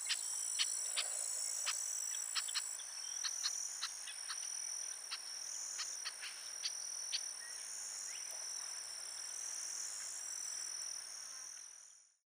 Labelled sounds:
Red-winged Blackbird (Agelaius phoeniceus)
- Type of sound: flight call